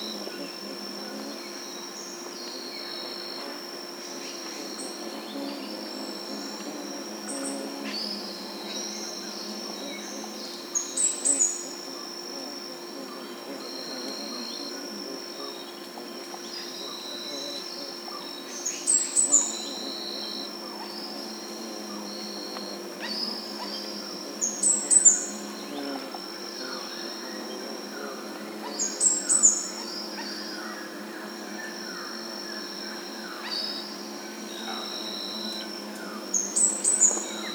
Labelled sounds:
Black-fronted Flowerpecker (Dicaeum igniferum)
- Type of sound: call